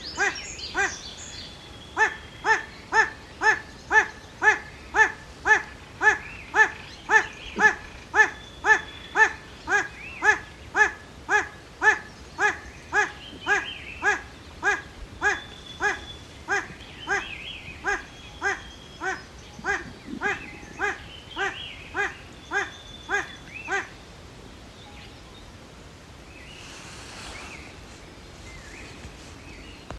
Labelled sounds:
Satyr Tragopan (Tragopan satyra)